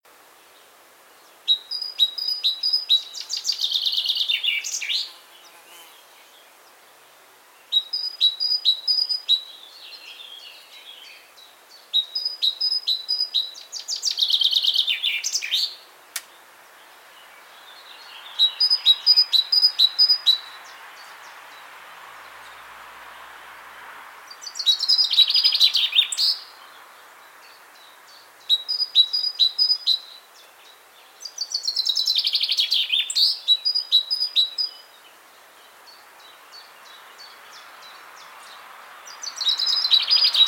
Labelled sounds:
Great Tit (Parus major)
- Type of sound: song
- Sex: male
- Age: adult
- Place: Geel, Antwerpen, Vlaanderen, Belgium
- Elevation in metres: 20
- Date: 2020-04-16 14:30